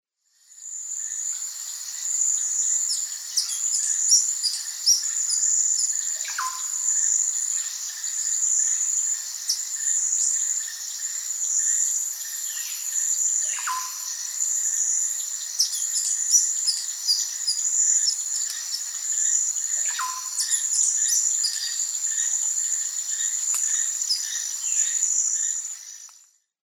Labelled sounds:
Golden-tailed Sapphire (Chrysuronia oenone)
- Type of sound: song
- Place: Sucumbíos: 'La Selva Jungle Lodge', n bank Río Napo, Ecuador
- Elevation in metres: 230